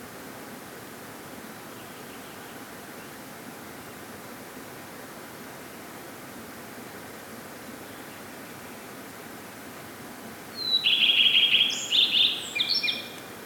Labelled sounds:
Common Redstart (Phoenicurus phoenicurus)
- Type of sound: song